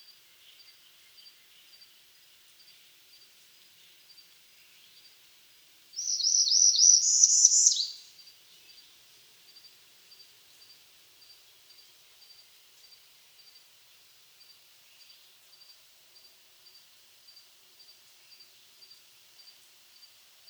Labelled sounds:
Northern Parula (Setophaga americana)
- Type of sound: song